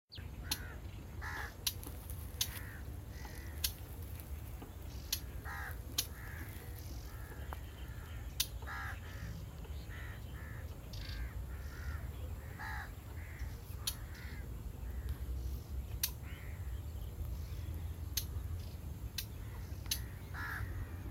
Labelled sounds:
Blyth's Reed Warbler (Acrocephalus dumetorum)
- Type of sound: call
- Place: Nalban, Kolkata, West Bengal, India
- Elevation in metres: -30
- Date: 2018-11-18 08:00
- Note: Bird was seen and photographed. Habitat. Large water body with reedbeds. Bird was spotted inside a dense bush